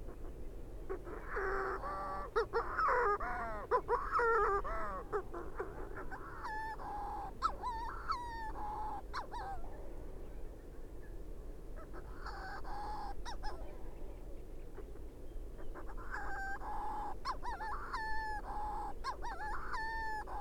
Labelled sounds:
Manx Shearwater (Puffinus puffinus)